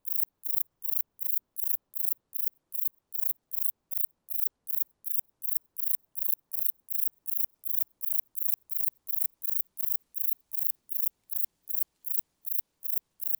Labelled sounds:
Grey Bush-Cricket (Platycleis albopunctata)